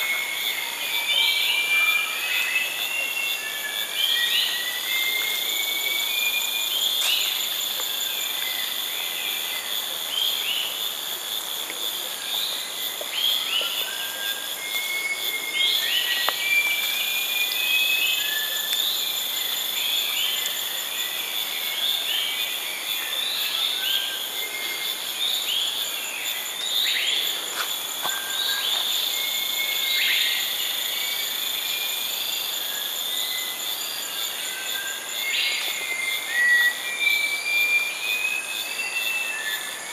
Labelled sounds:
Rufous-crowned Babbler (Malacopteron magnum)
- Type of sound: Song